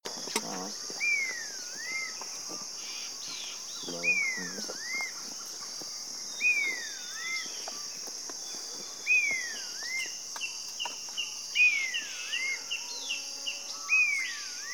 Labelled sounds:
Dusky-tailed Flatbill (Ramphotrigon fuscicauda)
- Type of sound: call
- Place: Ramal do Noca, Rio Branco, Acre, Brazil
- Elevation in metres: 200
- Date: 2018-07-31 08:30